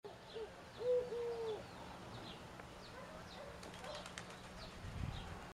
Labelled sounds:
Eurasian Collared Dove (Streptopelia decaocto)
- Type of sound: song
- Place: Toky, Pidvolochys'kyi district, Ternopil's'ka oblast, Ukraine
- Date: 2015-08-24